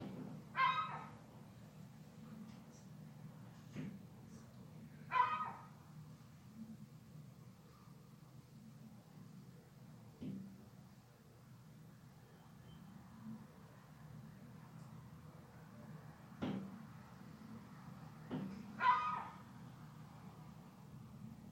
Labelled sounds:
European Herring Gull (Larus argentatus)
- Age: adult
- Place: Observatoriegatan (near Stockholm), Stockholm Municipality, Stockholms län, Sweden
- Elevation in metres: 40
- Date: 2022-03-22 12:30